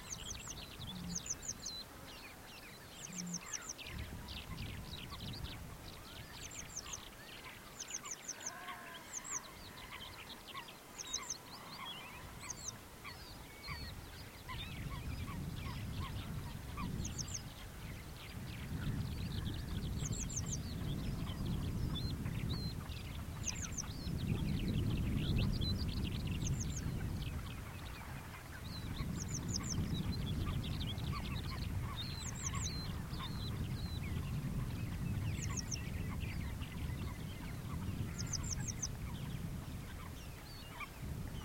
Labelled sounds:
Eastern Yellow Wagtail (Motacilla tschutschensis)